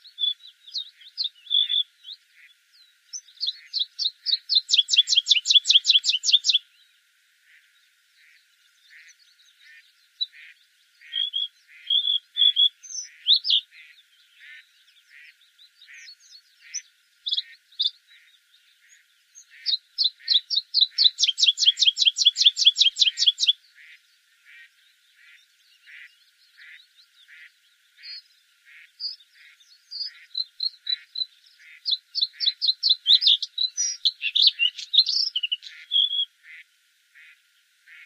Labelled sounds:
Bluethroat (Luscinia svecica)
- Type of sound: song